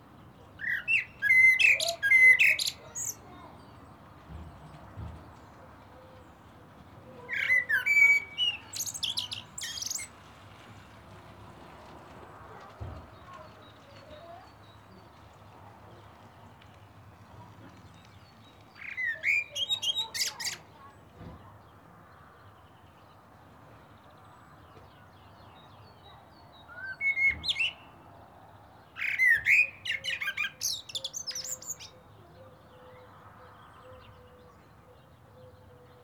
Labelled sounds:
Common Blackbird (Turdus merula)